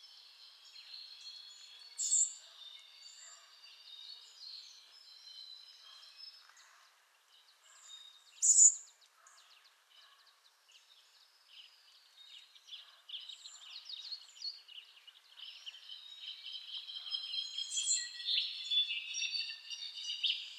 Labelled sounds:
Brown-backed Solitaire (Myadestes occidentalis)
- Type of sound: song